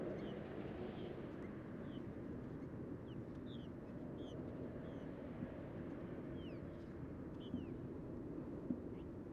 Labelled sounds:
Bar-tailed Lark (Ammomanes cinctura)
- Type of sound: call
- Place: Location Jebel Towki - northern Wadi, Saudi Arabia
- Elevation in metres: 600
- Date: 2022-12-07 11:00